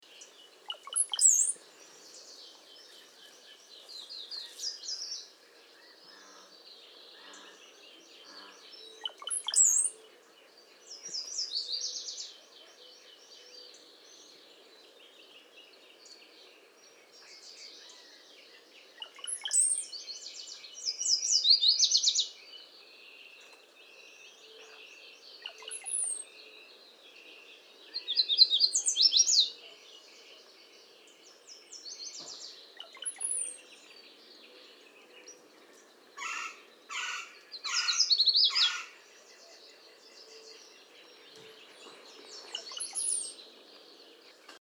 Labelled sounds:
Brown-headed Cowbird (Molothrus ater)
- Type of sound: song
- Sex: male
- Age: adult
- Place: San Bernardino National Wildlife Refuge, Cochise County, Arizona, United States
- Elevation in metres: 1100
- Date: 2022-05-19 12:10
- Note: singing from inside an ornamental tree near a large flock of foraging local breeders on the lawn at Slaughter Ranch